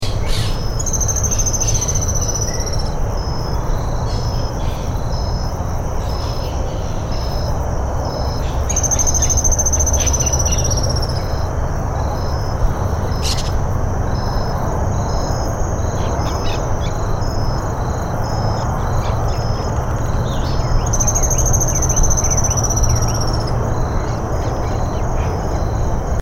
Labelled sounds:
White-wedged Piculet (Picumnus albosquamatus)
- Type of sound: song
- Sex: male
- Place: Palmas, Tocantins, Brazil
- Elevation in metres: 500
- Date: 2009-12-16 11:30